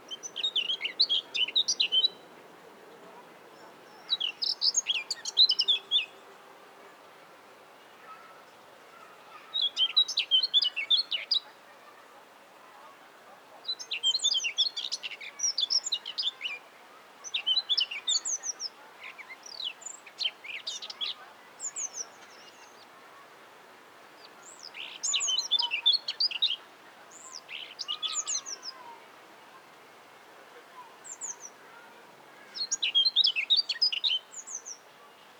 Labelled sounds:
Common Whitethroat (Curruca communis)
- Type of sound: song